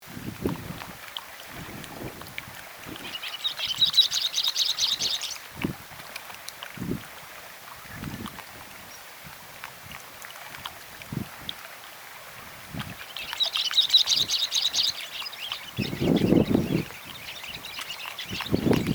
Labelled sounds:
Greater Yellow Finch (Sicalis auriventris)
- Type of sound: song
- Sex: male
- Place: Laguna BAX37, Santa Cruz, Argentina
- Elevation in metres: 1400
- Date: 2018-01-19 09:00
- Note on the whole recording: About 20ft away on low cliffs surrounding a lagoon